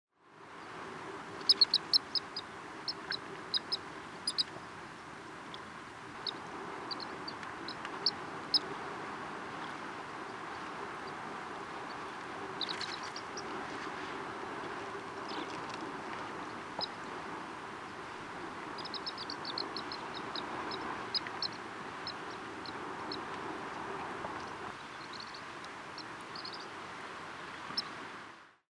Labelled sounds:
Little Stint (Calidris minuta)
- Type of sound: call
- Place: Walvisbay area, Namibia
- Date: 2016-11-07 17:00